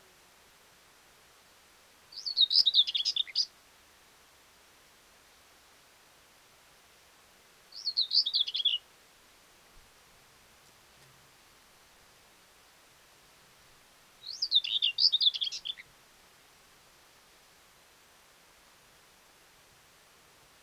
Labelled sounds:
Common Whitethroat (Curruca communis)
- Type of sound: song